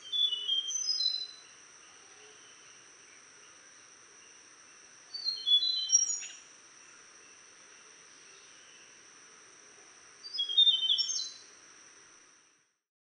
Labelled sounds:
Tickell's Blue Flycatcher (Cyornis tickelliae)
- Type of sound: song